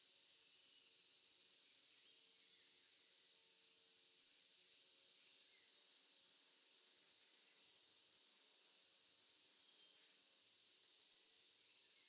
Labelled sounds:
Rufous-browed Flycatcher (Anthipes solitaris)
- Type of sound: song